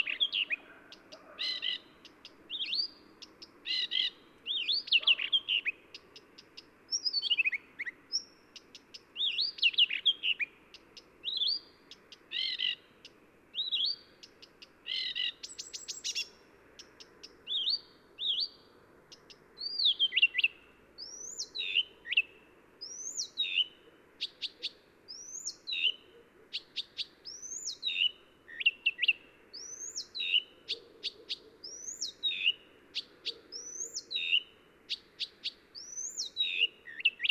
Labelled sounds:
Blyth's Reed Warbler (Acrocephalus dumetorum)
- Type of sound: song